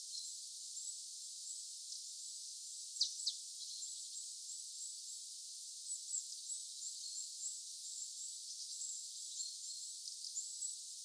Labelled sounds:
Goldcrest (Regulus regulus)
- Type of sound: call